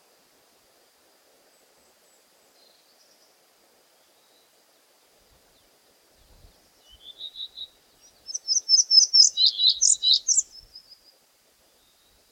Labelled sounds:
Semicollared Flycatcher (Ficedula semitorquata)
- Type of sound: song